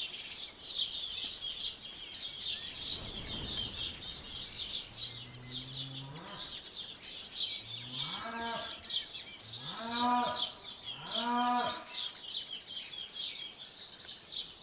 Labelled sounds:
House Sparrow (Passer domesticus)